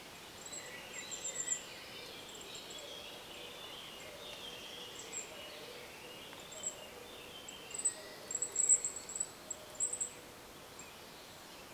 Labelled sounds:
Common Firecrest (Regulus ignicapilla)
- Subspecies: ignicapilla
- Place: Szokolya, Vác District, Pest County, Hungary
- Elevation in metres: 700
- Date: 2011-06-13 09:40
- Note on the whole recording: Unmodified. An isolated patch of spruce trees within mature deciduous forest. Two specimens were chasing each other around, probably a juvenile and an adult